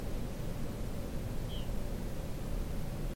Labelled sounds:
Veery (Catharus fuscescens)
- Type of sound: flight call, nocturnal flight call
- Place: Dover, Kent County, Delaware, United States
- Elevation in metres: 10
- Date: 2016-05-08 00:30